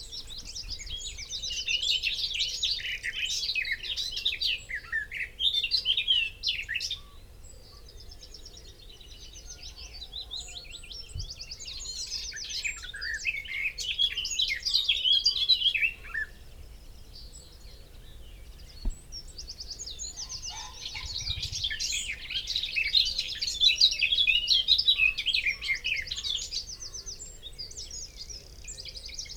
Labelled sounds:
Garden Warbler (Sylvia borin)
- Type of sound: song